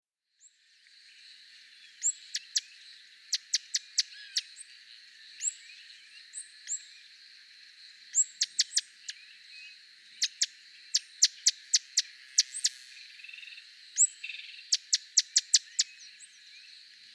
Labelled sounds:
Stripe-headed Sparrow (Peucaea ruficauda)
- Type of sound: call
- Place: Carara NP area, Puntarenas, Costa Rica
- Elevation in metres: 10
- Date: 2010-03-22 17:00
- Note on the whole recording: (Background: Striped Cuckoo, Great Kiskadee)